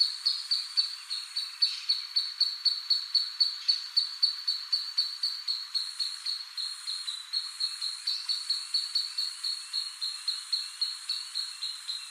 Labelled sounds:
Plain-winged Woodcreeper (Dendrocincla turdina)
- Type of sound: song